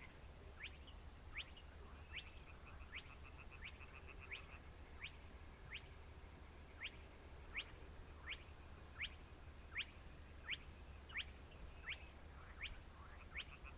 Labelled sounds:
Spotted Crake (Porzana porzana)
- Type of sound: song